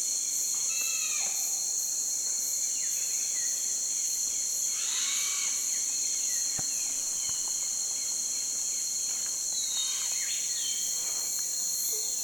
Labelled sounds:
Blue-crowned Racket-tail (Prioniturus discurus)
- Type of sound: call